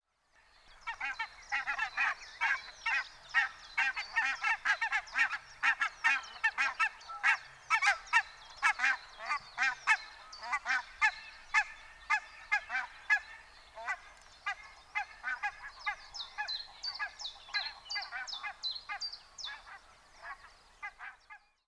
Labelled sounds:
Barnacle Goose (Branta leucopsis)
- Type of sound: flight call
- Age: adult
- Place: Fjerritslev, Jammerbugt Municipality, North Denmark Region, Denmark
- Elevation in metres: 0
- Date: 2023-04-09 06:45